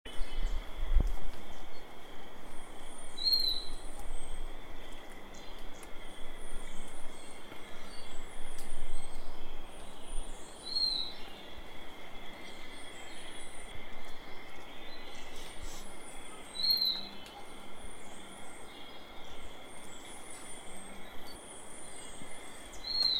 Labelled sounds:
Hooded Antpitta (Grallaricula cucullata)
- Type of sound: song
- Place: Santuario de Flora y Fauna Otún-Quimbaya, Pereira, Risaralda, Colombia
- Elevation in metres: 1700
- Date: 2017-01-16 07:00